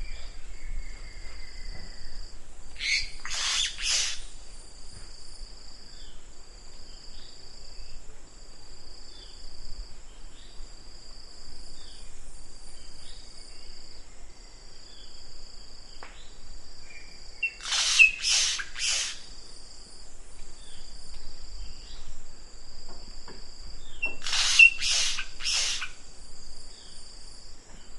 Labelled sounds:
Yellow-rumped Cacique (Cacicus cela)
- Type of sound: song